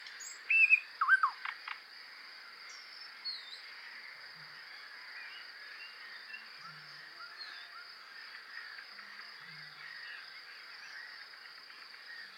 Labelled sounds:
Thrush Nightingale (Luscinia luscinia)
- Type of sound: song
- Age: adult
- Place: Poleski NP, Gmina Urszulin, Włodawa County, Lublin Voivodeship, Poland
- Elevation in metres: 170
- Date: 2023-05-25 20:45
- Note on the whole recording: dense bushes on a bank of the fish pond, long intervals at the beginning